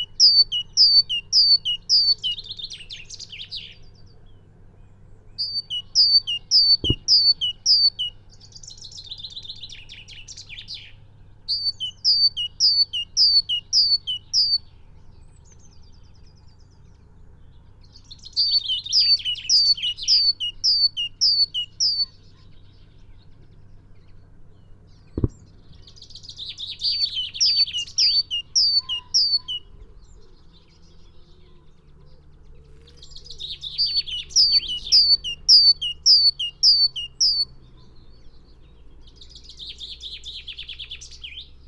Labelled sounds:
Great Tit (Parus major)
- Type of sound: song